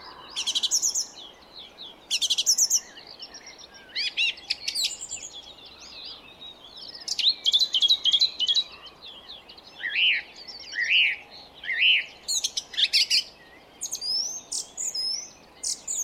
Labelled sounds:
Song Thrush (Turdus philomelos)
- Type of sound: song